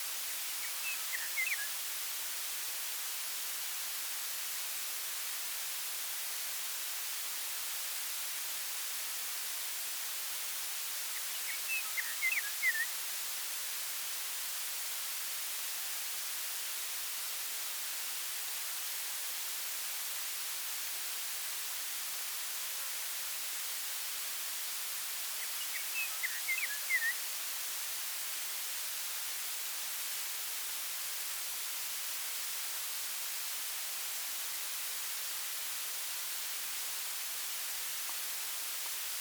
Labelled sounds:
Scott's Oriole (Icterus parisorum)
- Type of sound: song